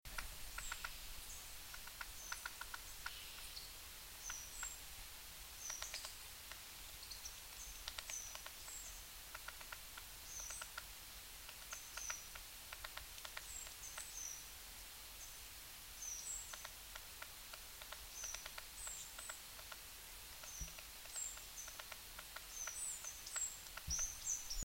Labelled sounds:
Mottled Piculet (Picumnus nebulosus)
- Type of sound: drumming
- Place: ADAMI, Parque Nacional das Araucárias, Ponte Serrada, Santa Catarina, Brazil
- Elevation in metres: 1115
- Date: 2009-05-24